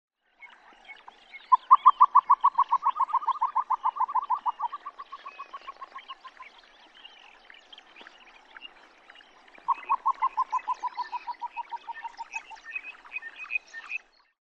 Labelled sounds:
Black Coucal (Centropus grillii)
- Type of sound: call
- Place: Pian Upe National Park, Uganda
- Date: 2022-06-14 08:00